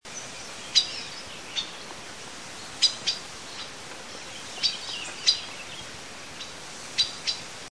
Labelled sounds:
Silver-beaked Tanager (Ramphocelus carbo)
- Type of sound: song
- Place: Mapane, Suriname
- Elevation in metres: 20
- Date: 1984-09-18